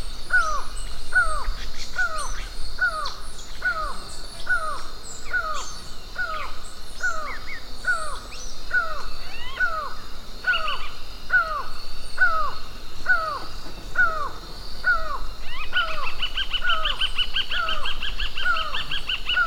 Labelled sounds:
Laughing Falcon (Herpetotheres cachinnans)
- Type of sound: call